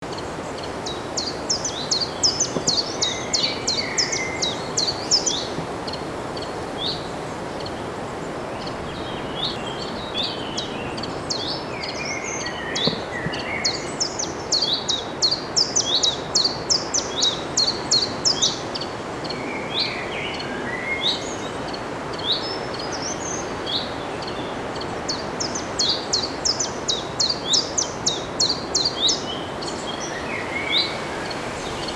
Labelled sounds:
Common Chiffchaff (Phylloscopus collybita)
- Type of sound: song
- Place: Niechorze, Western Pomerania, Poland
- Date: 2012-06-02 17:59
- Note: atypical song